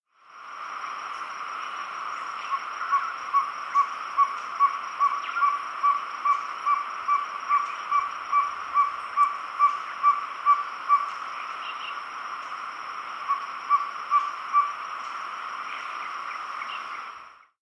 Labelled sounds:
Ferruginous Pygmy Owl (Glaucidium brasilianum)
- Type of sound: song
- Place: Abra Patricia road, San Martín, Peru
- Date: 2007-12-28 16:30
- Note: ID certainty 100%. (Archiv. tape 523 side A track 47 seq. A)